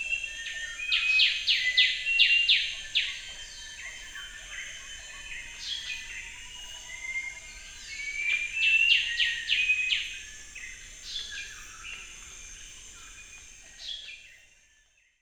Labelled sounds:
Sooty-capped Babbler (Malacopteron affine)
- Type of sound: song